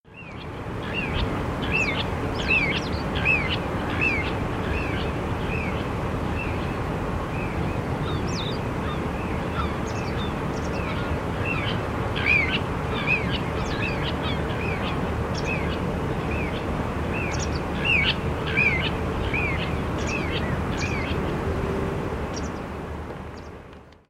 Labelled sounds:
Little Ringed Plover (Charadrius dubius)
- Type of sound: flight call
- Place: Vlaardingen, Vlaardingen, Zuid-Holland, Netherlands
- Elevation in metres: 0
- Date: 2016-04-04 18:30
- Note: Calling male on possible breeding ground. Flying in circles